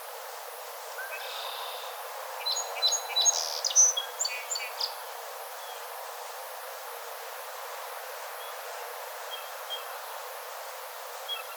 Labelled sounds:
Song Sparrow (Melospiza melodia)
- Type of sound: song